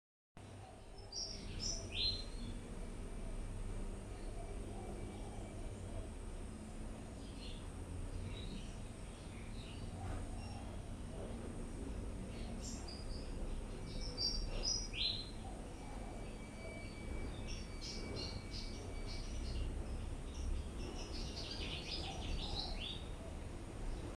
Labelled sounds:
Malaysian Pied Fantail (Rhipidura javanica)
- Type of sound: call, flight call
- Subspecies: longicauda
- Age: adult
- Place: Stapok area of Batu Kawa, Bahagian Kuching, Sarawak, Malaysia
- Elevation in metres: 10
- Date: 2021-02-05 08:14
- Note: Single specimen flying through the area, briefly stopping on nearby bushes